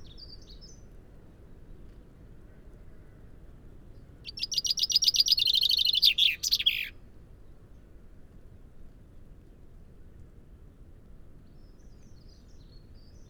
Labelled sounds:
Common Chaffinch (Fringilla coelebs)